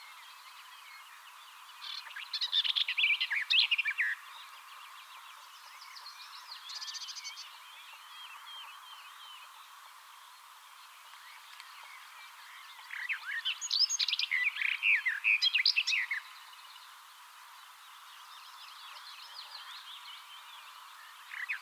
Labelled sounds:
Barred Warbler (Curruca nisoria)
- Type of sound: call, song
- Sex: male
- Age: adult
- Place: Havelland (near Dallgow-Döberitz), Brandenburg, Germany
- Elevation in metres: 40
- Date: 2020-05-21 08:00
- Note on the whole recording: song with a single typical call at the very beginning (0:01)